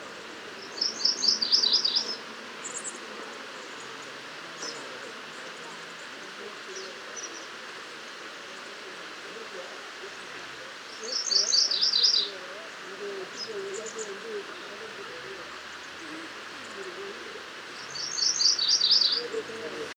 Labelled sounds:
MacGillivray's Warbler (Geothlypis tolmiei)
- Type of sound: song
- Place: Cypress Mountain, Canada
- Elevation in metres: 900
- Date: 2019-07-20 10:00